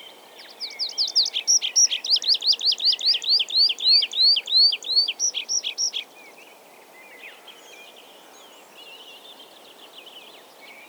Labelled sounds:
Tree Pipit (Anthus trivialis)
- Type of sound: song